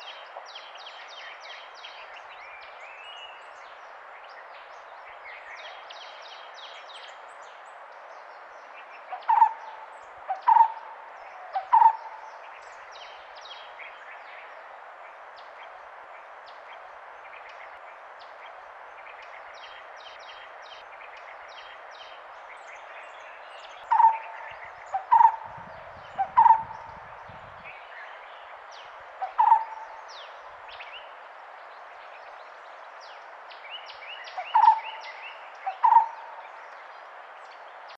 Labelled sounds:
Brown-headed Barbet (Psilopogon zeylanicus)
- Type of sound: song